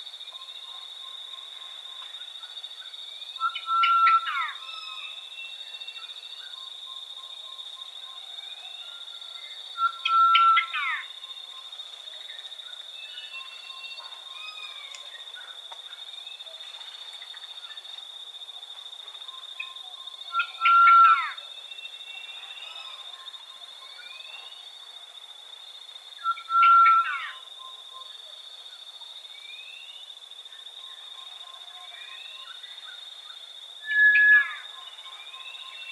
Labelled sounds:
Brown Illadopsis (Illadopsis fulvescens)